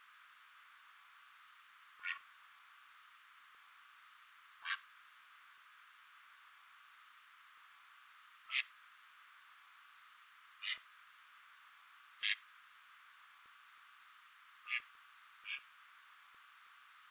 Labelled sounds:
Purple Heron (Ardea purpurea)
- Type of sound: flight call
- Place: Vijfhoek Diemen, Netherlands
- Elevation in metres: 0
- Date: 2019-07-16 21:00
- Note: Two 1st calander year birds flying around. Later on they settled down to roost in the area